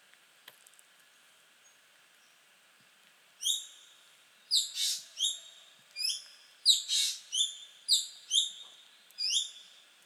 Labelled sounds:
Hair-crested Drongo (Dicrurus hottentottus)
- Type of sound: song